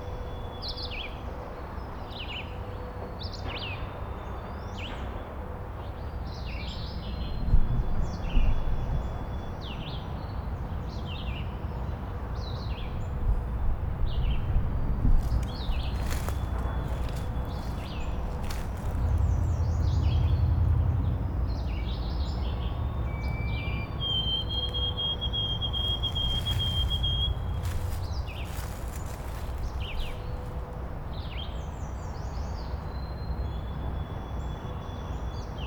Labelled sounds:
White-throated Sparrow (Zonotrichia albicollis)
- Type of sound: song